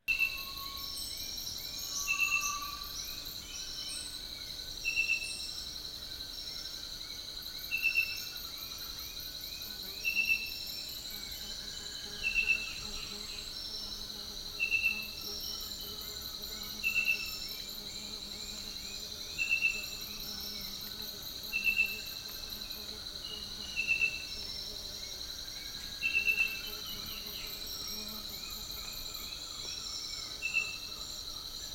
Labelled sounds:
White-throated Tinamou (Tinamus guttatus)
- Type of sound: song
- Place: PNN Chiribiquete, Solano, Caquetá, Colombia
- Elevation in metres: 350
- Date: 2000-01-01